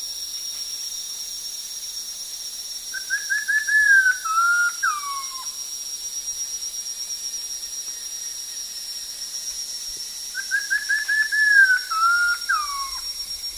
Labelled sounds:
Black-throated Wren-Babbler (Turdinus atrigularis)